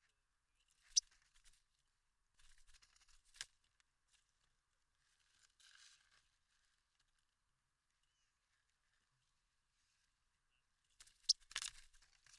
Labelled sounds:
Audubon's Warbler (Setophaga auduboni)
- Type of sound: call